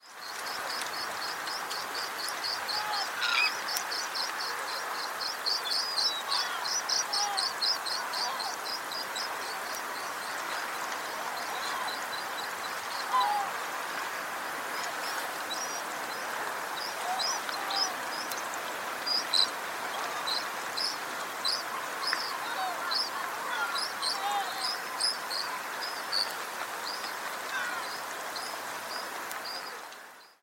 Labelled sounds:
Sandwich Tern (Thalasseus sandvicensis)
- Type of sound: flight call
- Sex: female, male
- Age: adult
- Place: Estuário do Âncora, Caminha, Viana do Castelo, Portugal
- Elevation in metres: 0
- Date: 2022-12-04 10:29